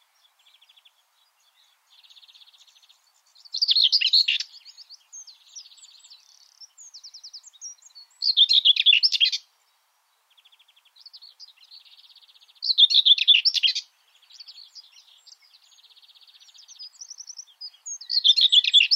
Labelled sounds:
Common Whitethroat (Curruca communis)
- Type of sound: song